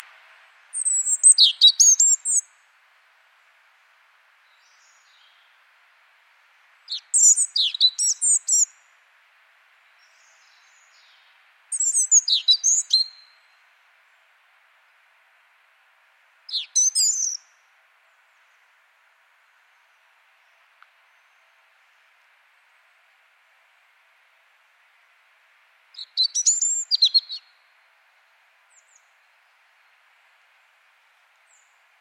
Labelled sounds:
European Robin (Erithacus rubecula)
- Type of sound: song
- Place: Hauptfriedhof (near Frankfurt am Main), Darmstadt, Hessen, Germany
- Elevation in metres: 130
- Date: 2018-11-12 10:00
- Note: plastic song